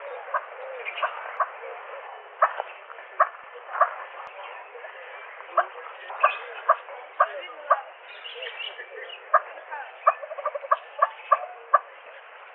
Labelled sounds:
Northern Red-billed Hornbill (Tockus erythrorhynchus)
- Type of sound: call
- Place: Babati, Manyara Region, Tanzania
- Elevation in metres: 1000
- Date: 2018-06-13 15:00